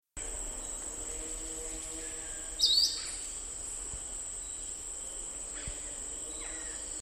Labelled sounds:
Forest Elaenia (Myiopagis gaimardii)
- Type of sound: call
- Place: San Lorenzo, Loreto, Peru
- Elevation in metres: 160
- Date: 2013-06-21
- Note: This bird was obviously part of a mixed-flock. ID by Fabrice Schmitt